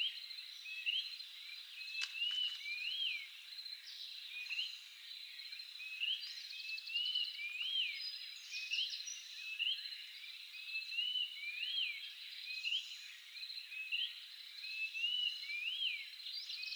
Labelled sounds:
Greater Pewee (Contopus pertinax)
- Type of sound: dawn song